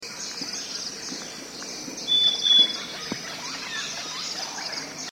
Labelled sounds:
Green Hylia (Hylia prasina)
- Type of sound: song
- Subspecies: prasina
- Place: Bobiri Butterfly Reserve, Ghana
- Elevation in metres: 220
- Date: 2014-03-07 07:30